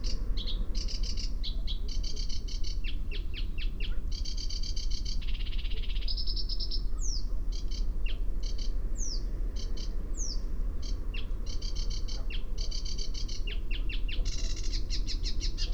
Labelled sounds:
Sedge Warbler (Acrocephalus schoenobaenus)
- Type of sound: song